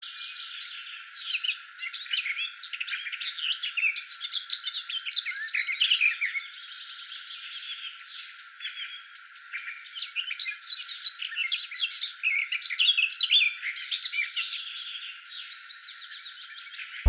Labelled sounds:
Garden Warbler (Sylvia borin)
- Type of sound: song
- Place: Cheboksary, gorod Cheboksary, Республика Чувашская - Чувашия, Russian Federation
- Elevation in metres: 190
- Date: 2016-05-14 08:00